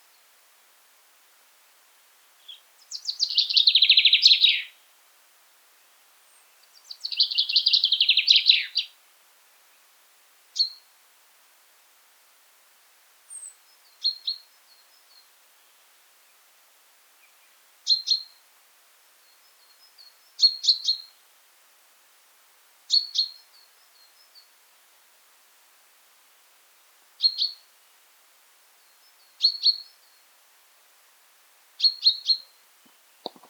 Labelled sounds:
Common Chaffinch (Fringilla coelebs)